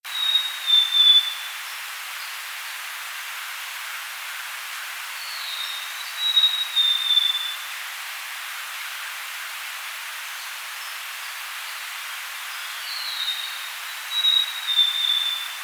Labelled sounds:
Swynnerton's Robin (Swynnertonia swynnertoni)
- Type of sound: song
- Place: Ndundulu, Udzungwa Mts, Iringa Region, Tanzania
- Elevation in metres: 1520
- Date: 1991-07-29 07:01
- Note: One of Africa's most rare birds and pretty hard to see in the field - though voice is pretty easy to pick out from the underground but extreme local. Same individual as previous recording